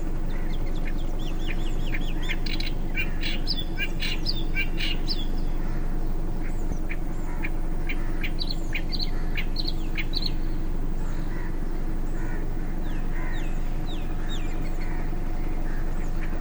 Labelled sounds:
Clamorous Reed Warbler (Acrocephalus stentoreus)
- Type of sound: song